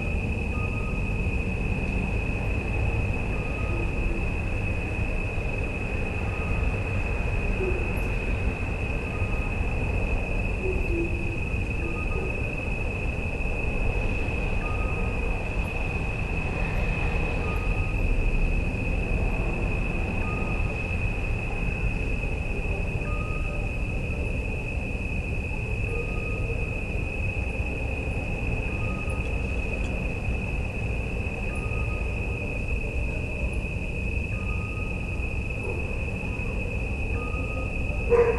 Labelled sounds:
Eurasian Scops Owl (Otus scops)
- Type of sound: song